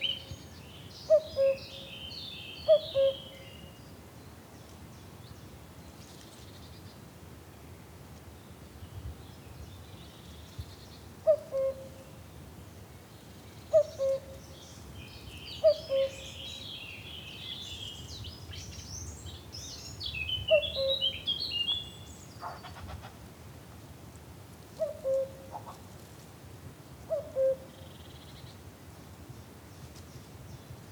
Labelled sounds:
Common Cuckoo (Cuculus canorus)